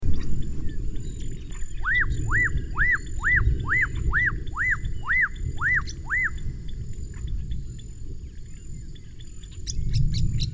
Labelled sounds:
Black-capped Donacobius (Donacobius atricapilla)
- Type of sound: call, duet, song
- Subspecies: albovittatus
- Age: adult
- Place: Barba Azul Nature Reserve, Beni, Bolivia
- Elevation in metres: 150
- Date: 2021-11-16 15:28
- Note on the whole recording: generally exposed perches 1-2 m up on stalks in brush marsh edge vegetation; intermittent vocalizations, widely spaced; what I thought of as background birds were three that came over and joined the primary bird, seemingly peacefully; thunder on stormy afternoon; interval shortened at 3:38; seemingly some duet elements toward the end after 11:25, werp and rasp notes on top of each other (unless it is R/L syrinx); other populations have a raspy 'woorj' note I did not hear here, instead several other types of raspy call that are new to me